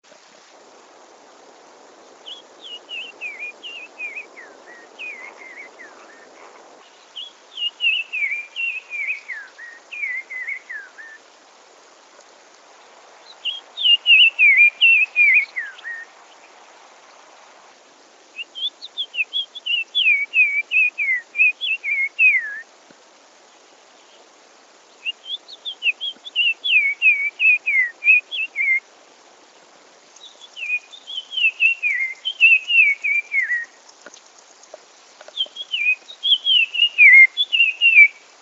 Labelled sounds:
Black-crowned Tchagra (Tchagra senegalus)
- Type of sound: song
- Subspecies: cucullatus
- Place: Oued Massa, Morocco
- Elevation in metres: 0
- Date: 2008-09-18
- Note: Two different birds on this cut but same time and location